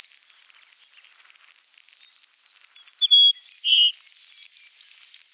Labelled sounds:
Cassin's Sparrow (Peucaea cassinii)
- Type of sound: song
- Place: JE Canyon Ranch, Las Animas County, Colorado, United States
- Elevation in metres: 1600
- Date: 2015-05-14 06:39
- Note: See comments under recording XC318291